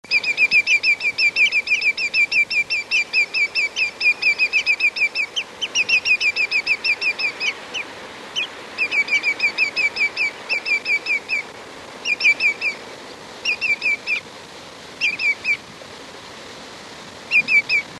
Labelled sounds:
Greater Yellowlegs (Tringa melanoleuca)
- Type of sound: flight call
- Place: Peru Lima: Lima city, Peru
- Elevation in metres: 0
- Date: 1983-09-14